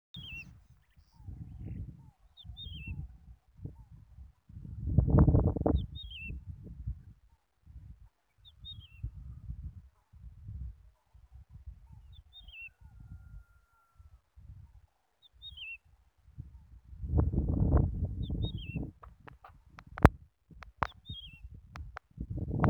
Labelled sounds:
Rufous-naped Lark (Mirafra africana)
- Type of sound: song
- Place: kwakilusu, oloitoktok, Kenya
- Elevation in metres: 1400
- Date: 2018-07-11